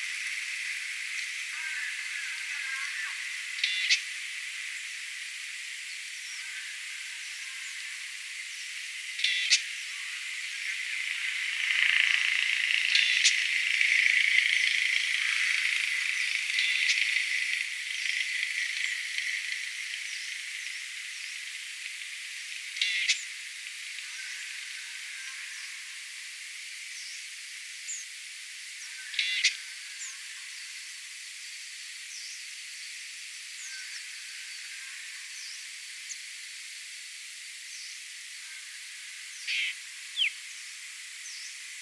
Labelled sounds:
Black Drongo (Dicrurus macrocercus)
- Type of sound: call